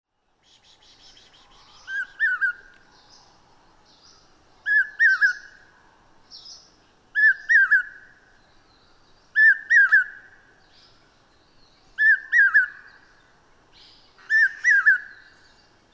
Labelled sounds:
Common Hawk-Cuckoo (Hierococcyx varius)
- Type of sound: song
- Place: Wildlife Institute of India Campus, Uttarakhand, India
- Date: 2019-04-11 5:36